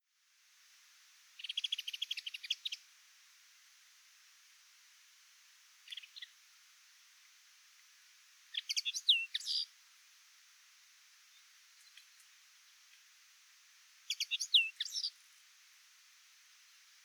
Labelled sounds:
Common Linnet (Linaria cannabina)
- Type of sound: song
- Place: Wetteraukreis (near Reichelsheim (Wetterau)), Darmstadt, Hessen, Germany
- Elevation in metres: 120
- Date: 2020-05-10 16:00